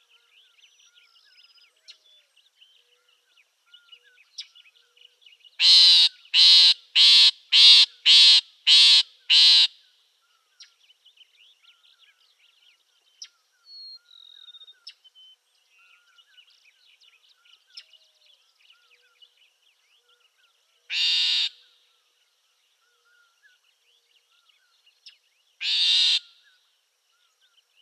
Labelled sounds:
Loggerhead Shrike (Lanius ludovicianus)
- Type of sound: dawn calling